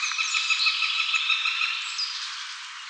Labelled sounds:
Northern Goshawk (Accipiter gentilis)
- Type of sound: song
- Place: Arrondissement Gent (near Aalter), East Flanders, Flanders, Belgium
- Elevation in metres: 40
- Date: 2023-03-11 08:30